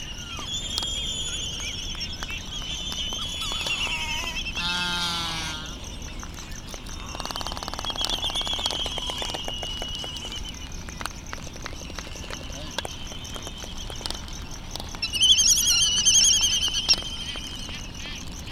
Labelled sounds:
Laysan Albatross (Phoebastria immutabilis)